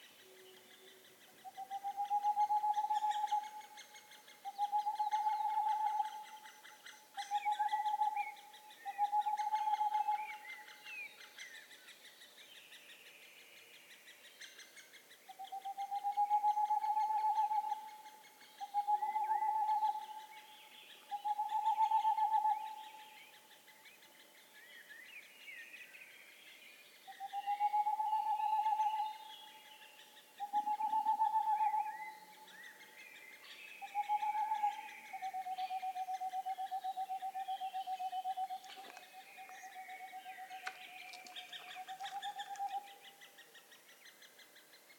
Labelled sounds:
Boreal Owl (Aegolius funereus)
- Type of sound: call, song
- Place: Stolowe Mts. National Park, kłodzki, Województwo dolnośląskie, Poland
- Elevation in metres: 700
- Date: 2023-06-03 21:00